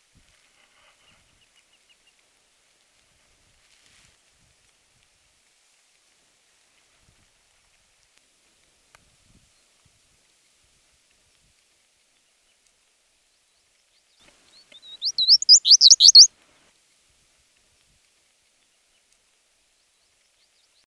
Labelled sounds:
Smith's Longspur (Calcarius pictus)
- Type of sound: song